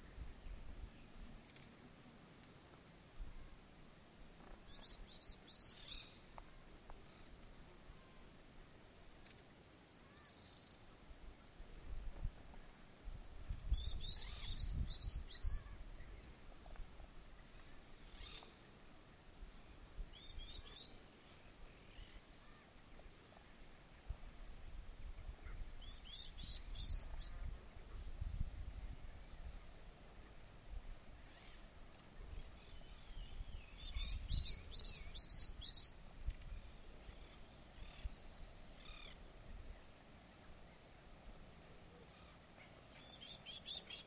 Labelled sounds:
Masked Gnatcatcher (Polioptila dumicola)
- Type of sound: song